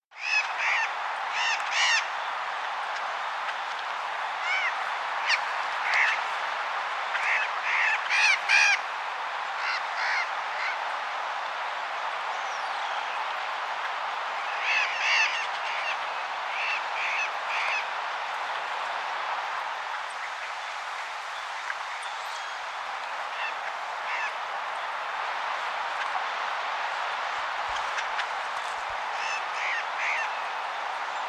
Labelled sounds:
Blue-headed Macaw (Primolius couloni)
- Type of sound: call
- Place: Pozuzo area, Pasco, Peru
- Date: 2008-08-03 17:30
- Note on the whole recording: ID certainty 100%. (Archiv. tape 537 side A track 7 seq. A)